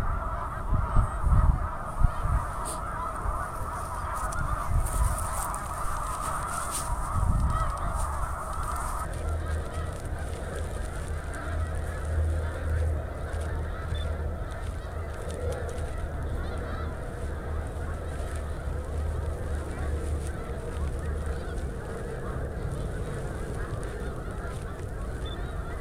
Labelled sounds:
Snow Goose (Anser caerulescens)